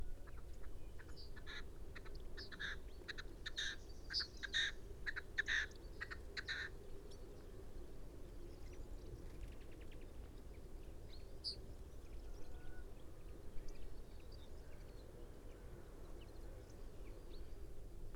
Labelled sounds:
Red-legged Partridge (Alectoris rufa)
- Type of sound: song
- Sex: male
- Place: Ryedale District (near West Lutton), North Yorkshire, England, United Kingdom
- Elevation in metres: 100
- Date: 2015-03-15 07:19
- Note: Red-legged partridge song ... not filtered ... parabolic